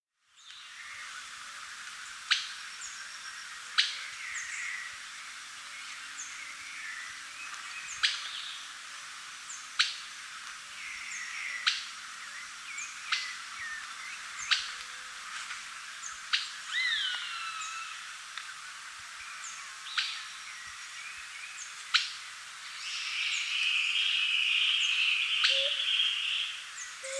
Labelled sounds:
Streaked Flycatcher (Myiodynastes maculatus)
- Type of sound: call
- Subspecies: solitarius
- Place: Morro de Calzada, San Martín, Peru
- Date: 2008-01-01 07:00
- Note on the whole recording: ID certainty 90%. (Archiv. tape 524 side A track 81 seq. A)